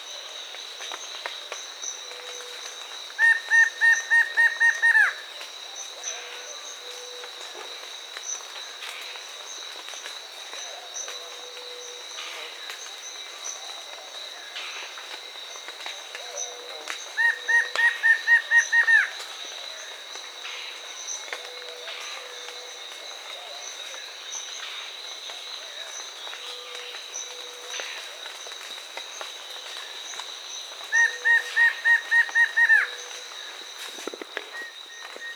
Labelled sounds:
Plain-winged Antshrike (Thamnophilus schistaceus)
- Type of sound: song
- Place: Serranía Sadiri, Madidi NP, La Paz, Bolivia
- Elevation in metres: 800
- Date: 2017-11-07 06:30
- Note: Highpass 350 Hz